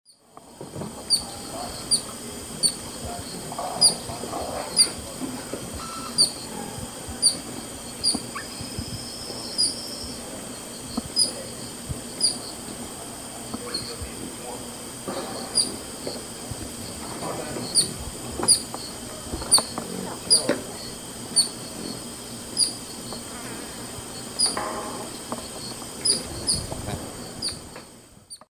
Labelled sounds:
Long-billed Starthroat (Heliomaster longirostris)
- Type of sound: call
- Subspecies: longirostris
- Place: Sucumbíos: 'Sacha Lodge', n bank Río Napo, Ecuador
- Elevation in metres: 220